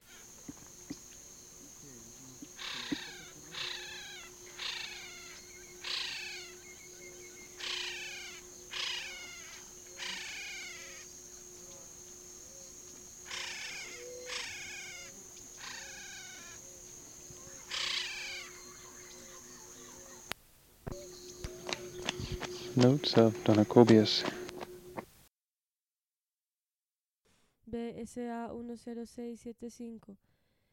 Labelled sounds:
Black-capped Donacobius (Donacobius atricapilla)
- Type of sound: call
- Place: Arauca, Arauca, Caño Limón, Colombia
- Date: 1991-05-26